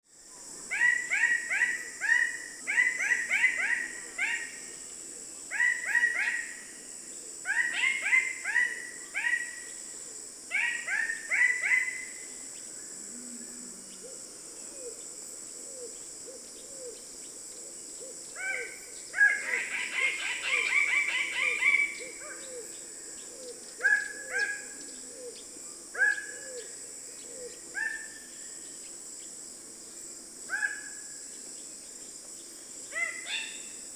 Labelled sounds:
Red Bird-of-paradise (Paradisaea rubra)
- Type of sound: call
- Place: Waigeo, Raja Ampat Islands, West Papua, Indonesia
- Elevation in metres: 750
- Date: 2014-12-27 16:41